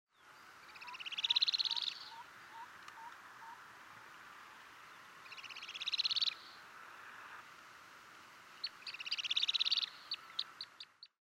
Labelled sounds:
Cordilleran Canastero (Asthenes modesta)
- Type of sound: song
- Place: Embalse El Yeso, Región Metropolitana, Chile
- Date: 2018-11-30 11:00